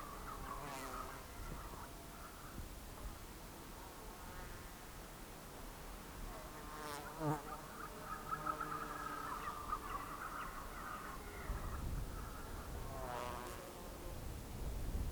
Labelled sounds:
Tibetan Snowcock (Tetraogallus tibetanus)
- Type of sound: call